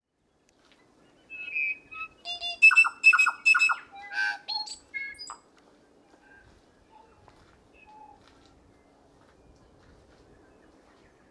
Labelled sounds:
Tui (Prosthemadera novaeseelandiae)
- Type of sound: song
- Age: adult
- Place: Orokonui Ecosanctuary, Waitati, Dunedin City, Otago, New Zealand
- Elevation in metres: 380
- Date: 2018-10-03 13:30
- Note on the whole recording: Recorded at the Orokonui Ecosanctuary in Dunedin, Otago, towards the south-eastern side of the South Island